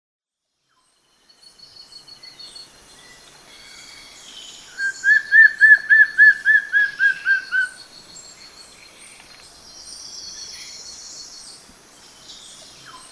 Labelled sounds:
White-streaked Antvireo (Dysithamnus leucostictus)
- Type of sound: song
- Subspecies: leucostictus
- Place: Wildsumaco, 5km NW Guagua Sumaco, Napo, Ecuador
- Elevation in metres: 1450
- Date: 2011-02-28 15:45
- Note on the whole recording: Natural vocalization, from a female plumaged bird in primary forest. Allowed quite close approach